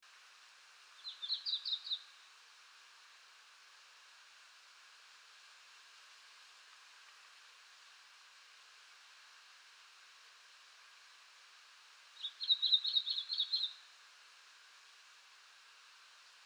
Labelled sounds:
Painted Whitestart (Myioborus pictus)
- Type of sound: song
- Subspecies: pictus
- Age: adult
- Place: Cave Creek Canyon, Main Fork, Chiricahua Mountains, Cochise County, Arizona, United States
- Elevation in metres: 1500
- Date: 2022-11-06 09:34
- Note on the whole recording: wintering bird singing, 12 m up in a cottonwood stream; one of three wintering birds singing this morning in this area; scarce as a wintering species this far north